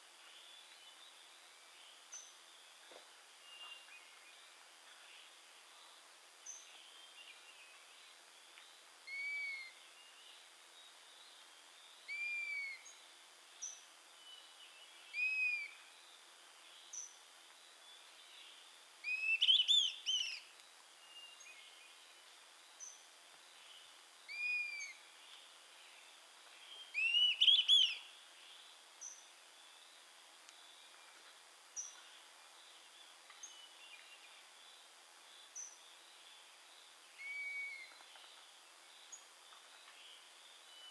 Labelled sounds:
Dusky-capped Flycatcher (Myiarchus tuberculifer)